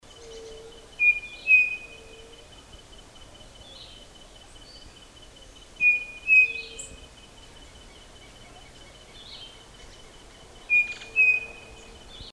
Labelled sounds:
Striped Cuckoo (Tapera naevia)
- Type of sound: song
- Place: Araçoiaba da Serra, SP, Brazil
- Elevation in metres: 625